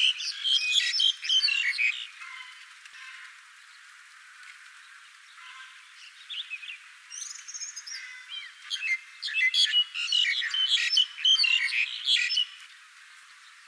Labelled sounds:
Black-collared Starling (Gracupica nigricollis)
- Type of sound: song